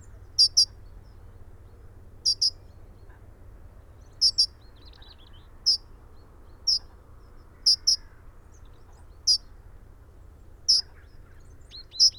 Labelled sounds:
Dunnock (Prunella modularis)
- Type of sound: call